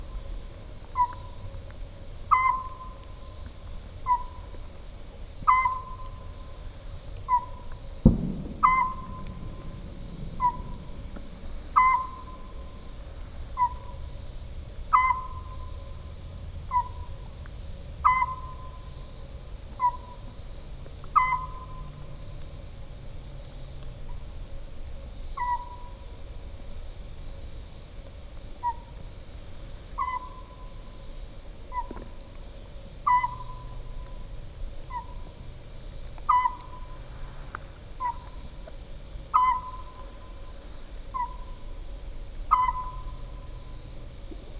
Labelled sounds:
Cyprus Scops Owl (Otus cyprius)
- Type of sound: song
- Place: near Troodos, Cyprus
- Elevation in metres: 1700
- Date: 2018-05-28 19:30